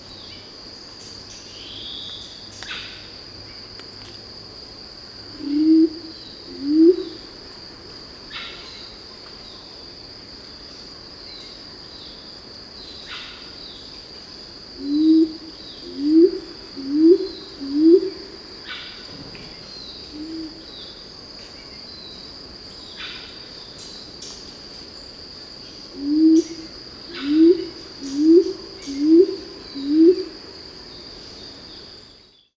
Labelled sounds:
Superb Fruit Dove (Ptilinopus superbus)
- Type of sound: song